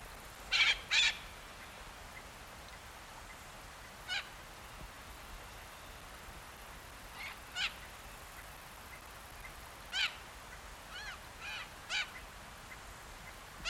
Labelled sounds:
Golden-plumed Parakeet (Leptosittaca branickii)
- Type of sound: call